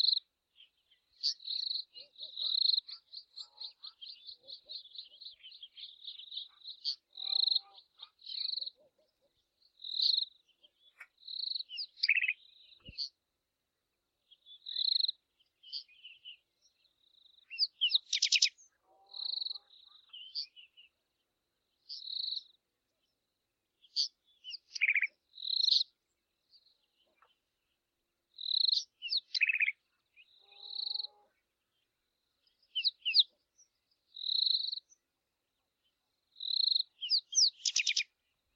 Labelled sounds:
Rattling Cisticola (Cisticola chiniana)
- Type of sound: song